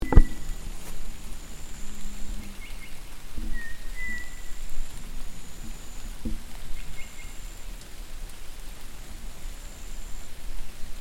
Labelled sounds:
Yellow-backed Oriole (Icterus chrysater)
- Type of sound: song
- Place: Santa Fé de Antioquia, Antioquia, Colombia
- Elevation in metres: 650
- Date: 2017-06-27 07:30
- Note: I assume is the same male as XC436102, because I recorded him at 30 meters from the first recording point. Recording distance was at least 40 meters or more